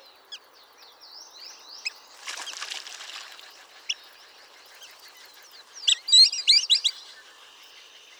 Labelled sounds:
Black-bellied Whistling Duck (Dendrocygna autumnalis)
- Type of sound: flight call
- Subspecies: fulgens
- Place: Güendulain, Rojas de Cuauhtémoc, Oaxaca, Mexico
- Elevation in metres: 1600
- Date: 2023-07-17 07:58